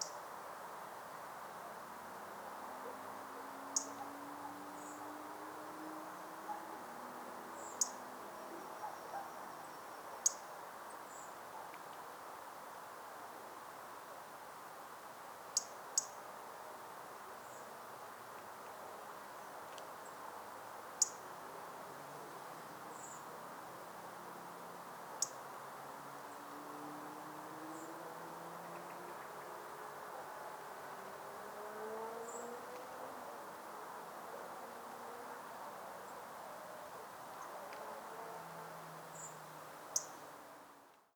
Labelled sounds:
European Robin (Erithacus rubecula)
- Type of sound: call